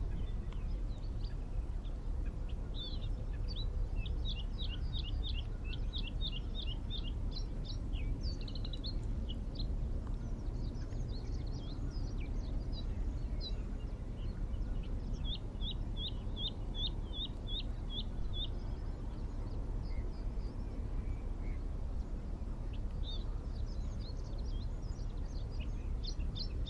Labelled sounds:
Bluethroat (Luscinia svecica)
- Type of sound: song